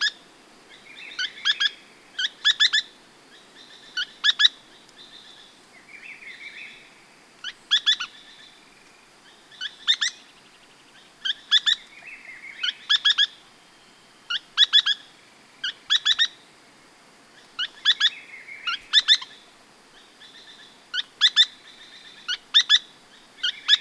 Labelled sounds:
Spix's Spinetail (Synallaxis spixi)
- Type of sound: canto